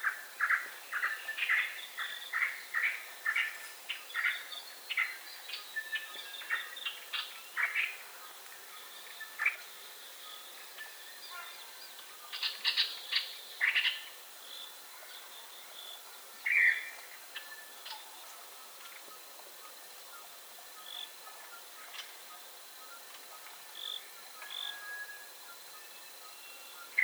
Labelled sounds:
White-throated Greenbul (Phyllastrephus albigularis)
- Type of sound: call